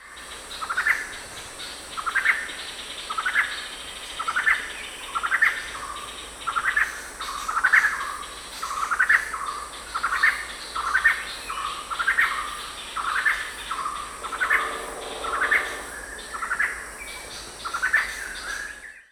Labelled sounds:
Collared Babbler (Gampsorhynchus torquatus)
- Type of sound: call
- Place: Kaeng Krachan National Park, KM 26-29, Phetchaburi, Thailand
- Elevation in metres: 900
- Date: 2016-04-24 07:30